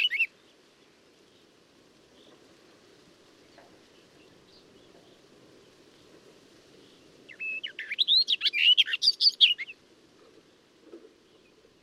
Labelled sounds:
Barred Warbler (Curruca nisoria)
- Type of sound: song